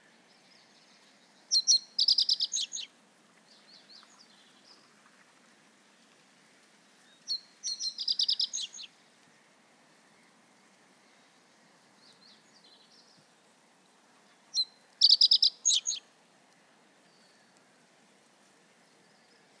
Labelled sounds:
Common Reed Bunting (Emberiza schoeniclus)
- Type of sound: song
- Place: Fullerö naturreservat, Västerås, Sweden
- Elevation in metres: 20
- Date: 2015-04-11 06:25
- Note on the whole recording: Song from a bird hidden in the reed